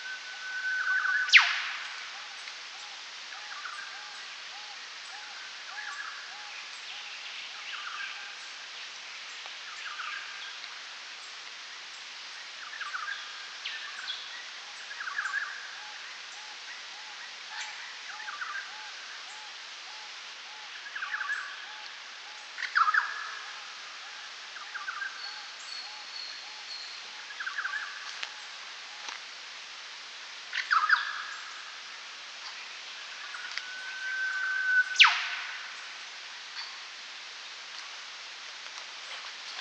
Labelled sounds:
Eastern Whipbird (Psophodes olivaceus)
- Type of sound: song